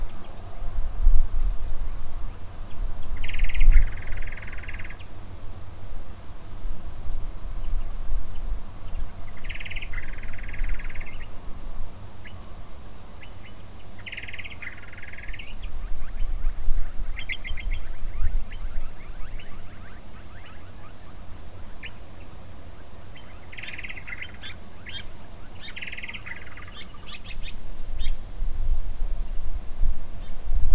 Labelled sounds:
Grey-headed Honeyeater (Ptilotula keartlandi)
- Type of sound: song
- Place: Native Gap Conservation Reserve (near Anmatjere), Central Desert Shire, Northern Territory, Australia
- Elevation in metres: 650
- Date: 2017-05-22 07:47
- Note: From a longer ARU recording